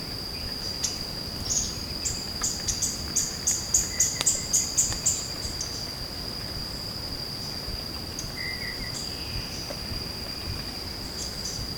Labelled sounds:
Ochre-breasted Foliage-gleaner (Anabacerthia lichtensteini)
- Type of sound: call, song
- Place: PP Urugua-i, Misiones, Argentina
- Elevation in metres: 320
- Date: 2019-04-02 08:30
- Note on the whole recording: 3 intervalos de llamados durante la grabacion